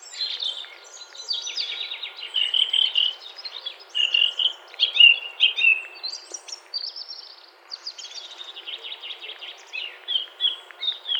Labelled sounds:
Song Thrush (Turdus philomelos)
- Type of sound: song